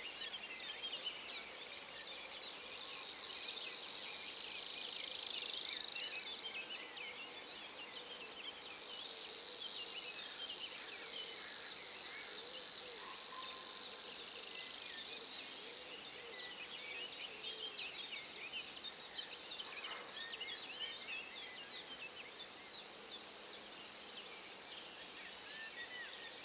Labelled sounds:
Savi's Warbler (Locustella luscinioides)